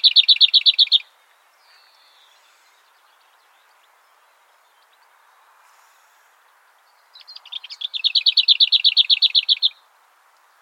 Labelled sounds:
Lesser Whitethroat (Curruca curruca)
- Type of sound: song